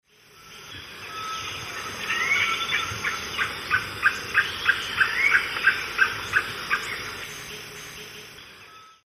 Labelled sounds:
Bamboo Foliage-gleaner (Anabazenops dorsalis)
- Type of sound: song
- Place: Napo: El Para, E of Archidona, Ecuador
- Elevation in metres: 750
- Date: 2000-02-27 18:20